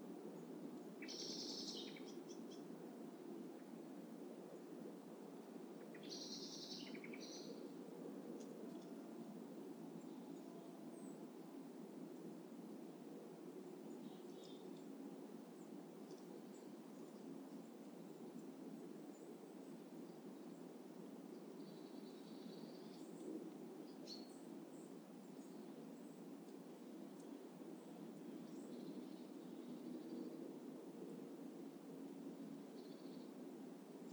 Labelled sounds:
Marsh Tit (Poecile palustris)
- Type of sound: call